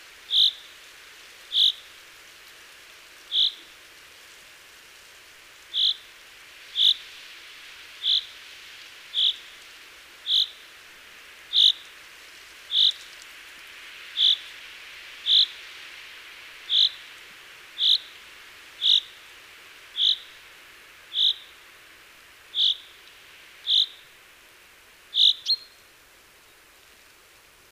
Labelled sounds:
Common Chaffinch (Fringilla coelebs)
- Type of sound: call